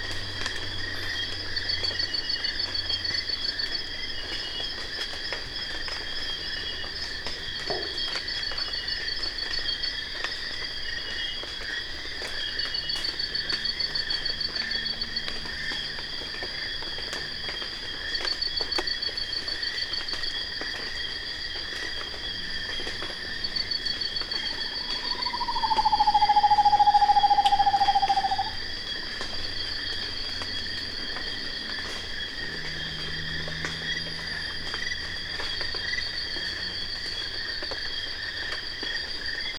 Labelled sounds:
Foothill Screech Owl (Megascops roraimae)
- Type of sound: song